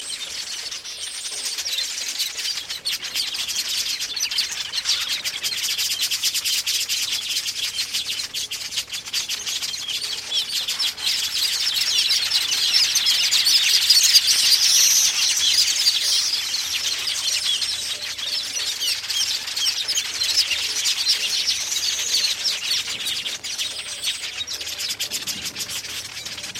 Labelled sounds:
Village Weaver (Ploceus cucullatus)
- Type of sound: call
- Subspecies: cucullatus
- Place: Grand-Lahou, Lagunes, Ivory Coast
- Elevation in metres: 60
- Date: 2016-07-03 10:00